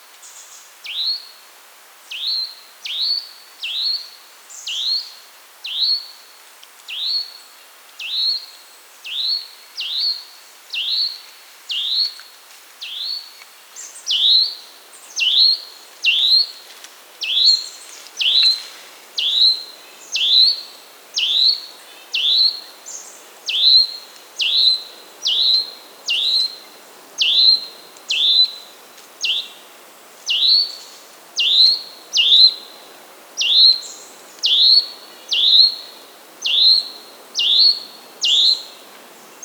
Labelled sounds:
Hutton's Vireo (Vireo huttoni)
- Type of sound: song